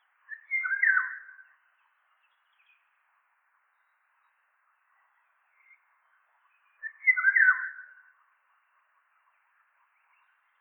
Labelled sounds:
Eurasian Golden Oriole (Oriolus oriolus)
- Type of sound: song